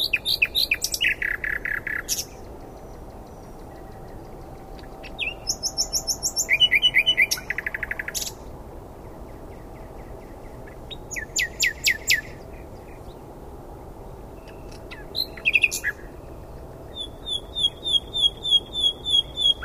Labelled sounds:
Common Nightingale (Luscinia megarhynchos)
- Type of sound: song